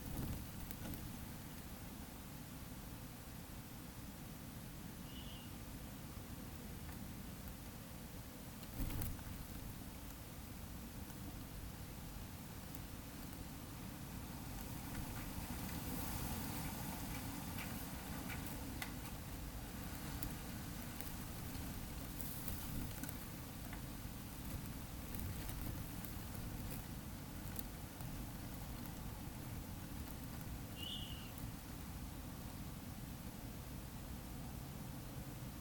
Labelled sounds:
Water Rail (Rallus aquaticus)
- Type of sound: nocturnal flight call
- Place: Great Britain (near Dunfermline), Fife, Scotland, United Kingdom
- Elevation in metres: 100
- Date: 2020-06-12 02:29
- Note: Trill type call